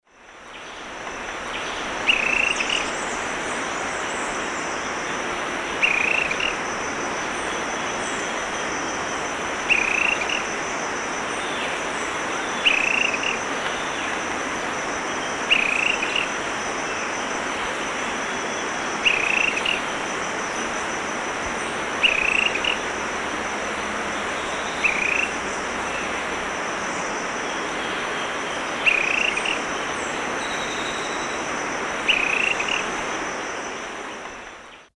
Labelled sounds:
Yellow Tyrannulet (Capsiempis flaveola)
- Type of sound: dawn song
- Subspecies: magnirostris
- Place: Santo Domingo: 'Tinalandia', Ecuador
- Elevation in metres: 800